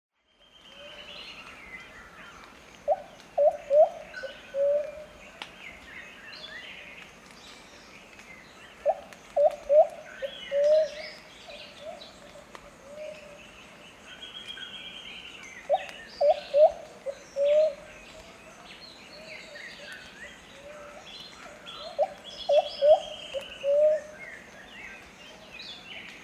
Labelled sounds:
Plumbeous Pigeon (Patagioenas plumbea)
- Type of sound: song
- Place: Salesópolis, São Paulo, Brazil
- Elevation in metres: 1200
- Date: 2016-10-31 08:00